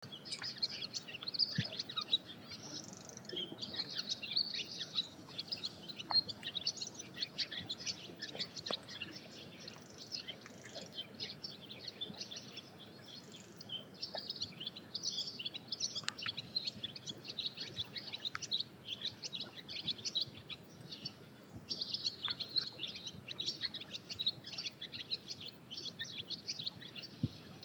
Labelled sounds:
Barn Swallow (Hirundo rustica)
- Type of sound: flight call, song
- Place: Augsburg, Siebenbrunn Ende (east), Germany
- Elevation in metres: 500
- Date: 2017-08-16 08:30
- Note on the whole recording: in a little village with fields and maddows, at the rim of mixed forest